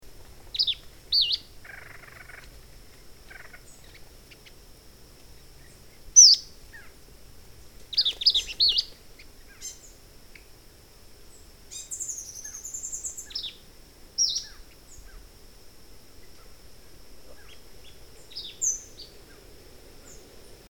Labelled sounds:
Greenish Elaenia (Myiopagis viridicata)
- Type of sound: alarm call, call
- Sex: female, male
- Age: adult
- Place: Lençóis, State of Bahia, Brazil
- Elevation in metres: 340
- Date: 2020-07-23 09:00